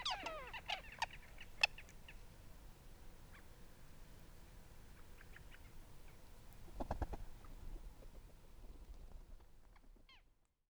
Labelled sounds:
Little Gull (Hydrocoloeus minutus)